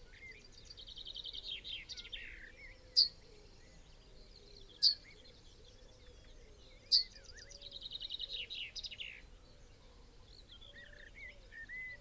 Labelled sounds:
Yellowhammer (Emberiza citrinella)